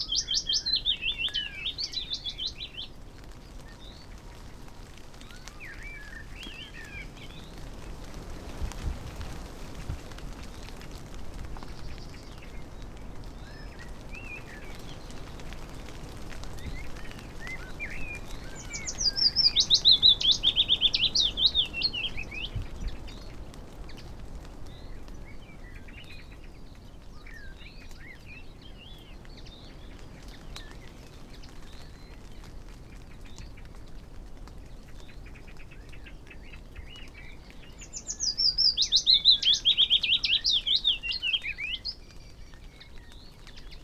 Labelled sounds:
Willow Warbler (Phylloscopus trochilus)
- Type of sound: song